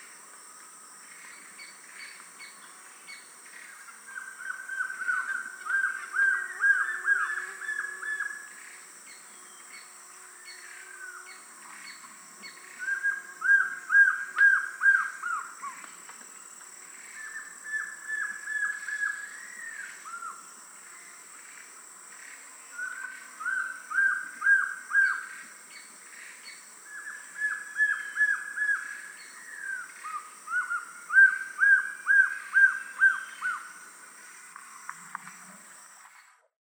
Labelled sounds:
Collared Trogon (Trogon collaris)
- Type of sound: song